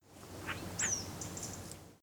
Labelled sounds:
Red-throated Pipit (Anthus cervinus)
- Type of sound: flight call
- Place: Yumurtalık Lagünleri Milli Parkı (Halep çamı ormanı), Adana, Turkey
- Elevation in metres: 0
- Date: 2020-12-27 14:25